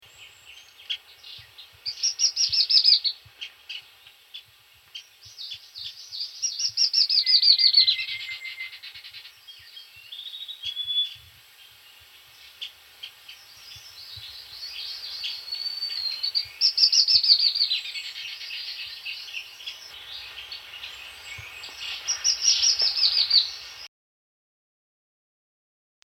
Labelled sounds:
Black-crowned Fulvetta (Schoeniparus klossi)
- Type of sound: song
- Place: Mount Lang Bian, Vietnam
- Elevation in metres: 2500